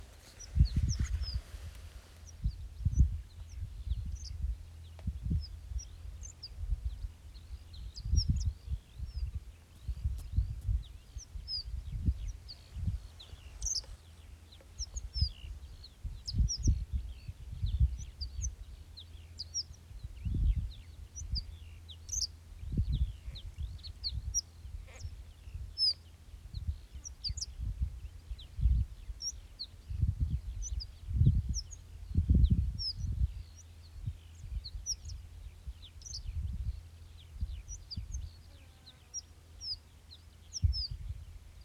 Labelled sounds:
Horned Lark (Eremophila alpestris)
- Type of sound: call
- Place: SE shore of Koko Nor, Qinghai, China
- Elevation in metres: 3200
- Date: 2022-07-22 13:23